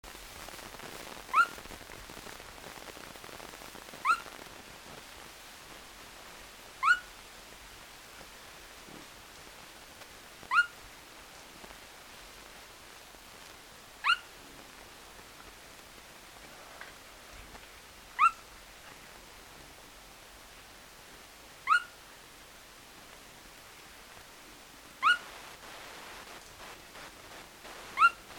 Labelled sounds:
Blackish Tapaculo (Scytalopus latrans)
- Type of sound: call
- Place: Reserva Yanacocha, Volcan Pichincha, Pichincha, Ecuador
- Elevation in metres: 3500
- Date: 2017-01-19 11:30